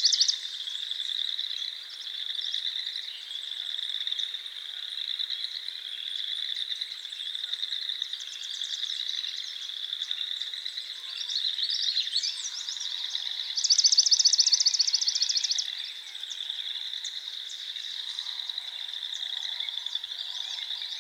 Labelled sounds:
Swamp Sparrow (Melospiza georgiana)
- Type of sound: song